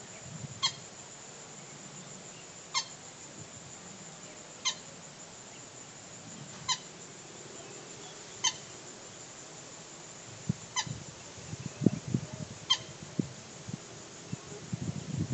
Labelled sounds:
Common Gallinule (Gallinula galeata)
- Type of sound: call
- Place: Canteras Margarita, Cotorro, Cuba
- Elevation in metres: 120
- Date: 2019-09-21 16:15